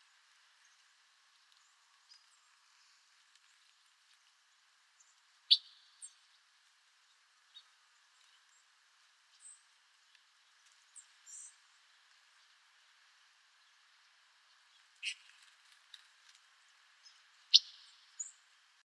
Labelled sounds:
Dickcissel (Spiza americana)
- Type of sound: call